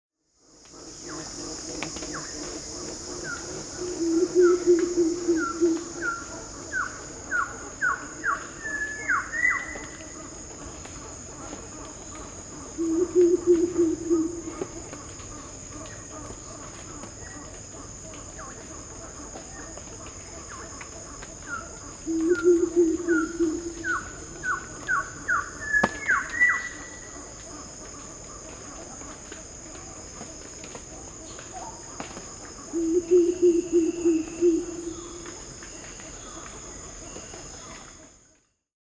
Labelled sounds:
Spectacled Imperial Pigeon (Ducula perspicillata)
- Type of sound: song
- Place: Weda, Central Halmahera, North Maluku, Indonesia
- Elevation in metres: 80
- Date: 2019-09-01 07:00